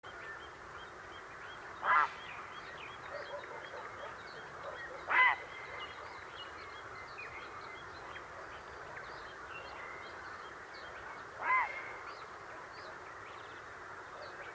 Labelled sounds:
Grey Heron (Ardea cinerea)
- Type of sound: flight call
- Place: Mariinsko-Posadskiy rayon, Chuvashia, Russian Federation
- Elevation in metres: 50
- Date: 2023-05-17 02:30